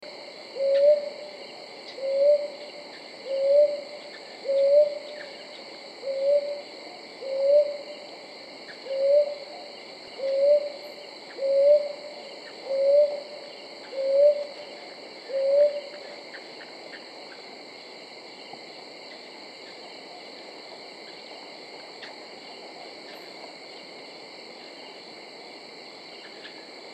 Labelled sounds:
Brown Hawk-Owl (Ninox scutulata)
- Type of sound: song
- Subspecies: hirsuta
- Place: Thattekad--The Hornbill Camp, Ernakulam County, Kerala, India
- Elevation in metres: 40
- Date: 2016-02-02 02:52